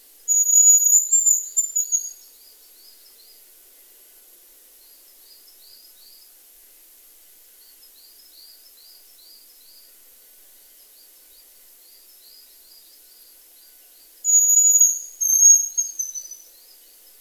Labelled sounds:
Hazel Grouse (Tetrastes bonasia)